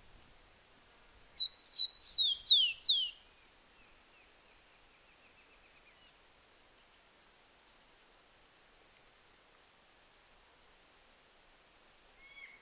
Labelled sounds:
Rufous-collared Sparrow (Zonotrichia capensis)
- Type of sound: song